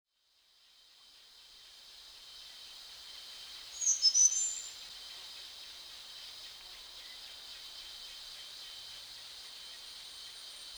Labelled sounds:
Rufous-chested Flycatcher (Ficedula dumetoria)
- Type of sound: song
- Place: Danum Valley, Sabah, Borneo, Malaysia
- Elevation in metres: 240